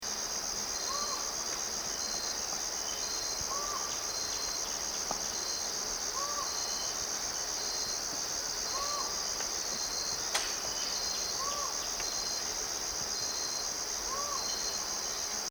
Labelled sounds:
Collared Forest Falcon (Micrastur semitorquatus)
- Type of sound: call
- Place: Gran Sabana, Bolívar, Venezuela
- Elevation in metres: 1000
- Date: 2011-04-01 05:16
- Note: Forest interior, single bird calling steadily in distance; ID from Amazonian birds, Disc 1, #15 (call spacing 3.2 s) Evidence of presence. No loud background species